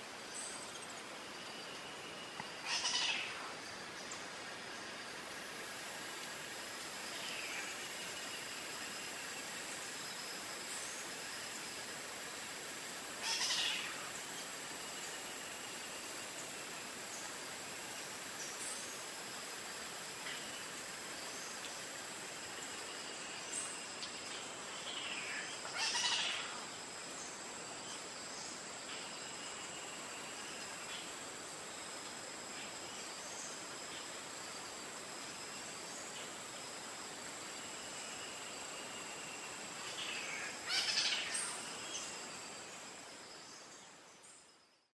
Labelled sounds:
Squirrel Cuckoo (Piaya cayana)
- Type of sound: call